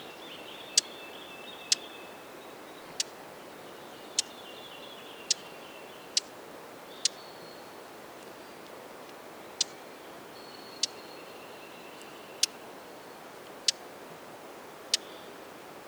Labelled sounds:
Lesser Whitethroat (Curruca curruca)